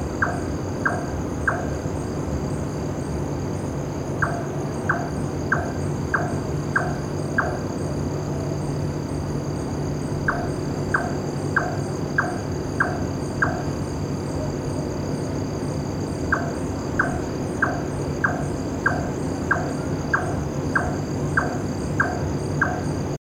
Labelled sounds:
Large-tailed Nightjar (Caprimulgus macrurus)
- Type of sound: call